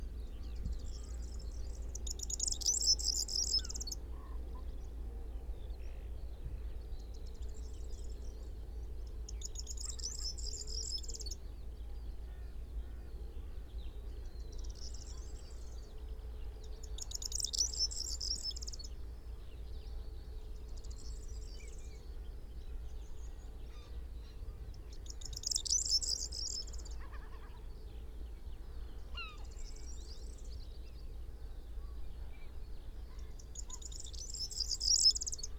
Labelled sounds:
Corn Bunting (Emberiza calandra)
- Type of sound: song
- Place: Ryedale District (near West Heslerton), North Yorkshire, England, United Kingdom
- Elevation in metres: 160
- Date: 2017-04-07 07:31